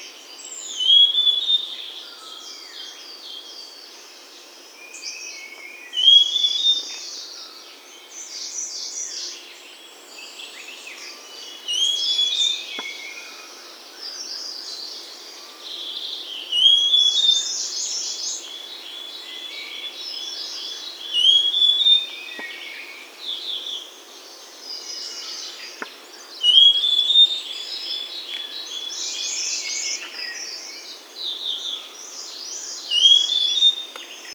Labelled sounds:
Large Niltava (Niltava grandis)
- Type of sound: song